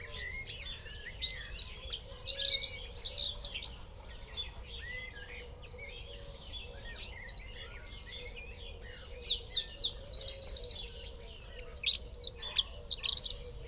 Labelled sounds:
Dunnock (Prunella modularis)
- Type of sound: song
- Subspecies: modularis
- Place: Ryedale District (near Helperthorpe), North Yorkshire, England, United Kingdom
- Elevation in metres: 80
- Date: 2019-03-26 05:41